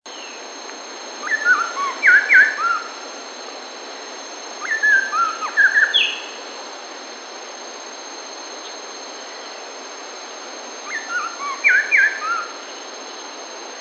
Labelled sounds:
Rwenzori Hill Babbler (Sylvia atriceps)
- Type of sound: song
- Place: Ruhija, Bwindi Impenetrable Forest, Kisoro, Western Region, Uganda
- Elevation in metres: 2400
- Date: 2012-09-07 17:00
- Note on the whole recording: Singing towards dusk in foggy conditions